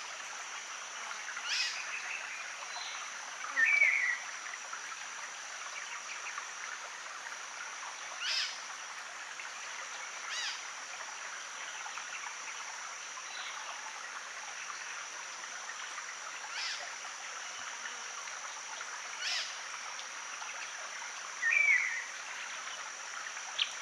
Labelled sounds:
Philippine Bulbul (Hypsipetes philippinus)
- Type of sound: song